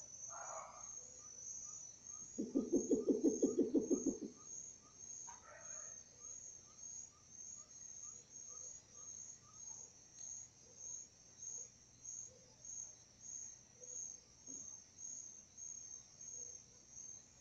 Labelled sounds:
Spectacled Owl (Pulsatrix perspicillata)
- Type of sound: call